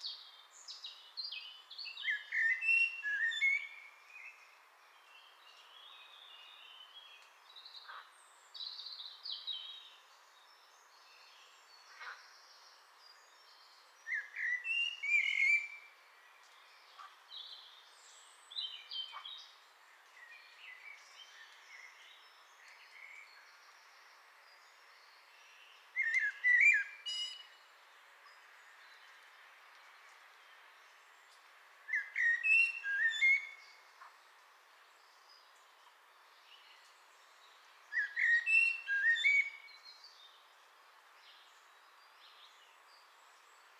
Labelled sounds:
Common Blackbird (Turdus merula)
- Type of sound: song